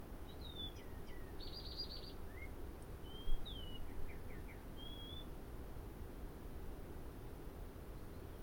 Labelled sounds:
Mountain Yellow Warbler (Iduna similis)
- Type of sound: song
- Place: Rwenzori Mountains, Western Region, Uganda
- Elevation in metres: 3300
- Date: 2023-06-28 09:00